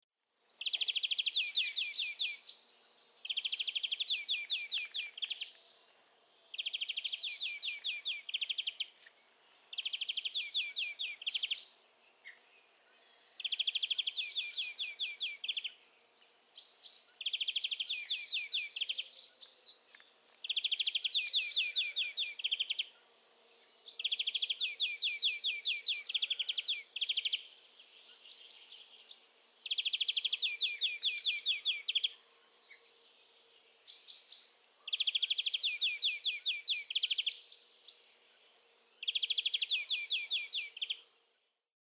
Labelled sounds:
European Greenfinch (Chloris chloris)
- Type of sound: song
- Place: Stange, Hedmark, Norway
- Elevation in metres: 150
- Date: 2017-04-15 09:10